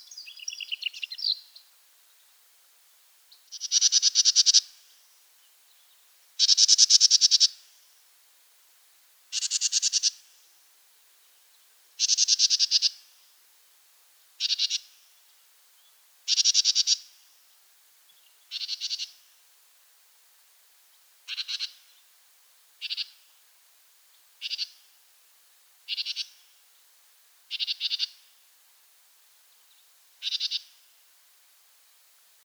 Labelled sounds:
House Wren (Troglodytes aedon)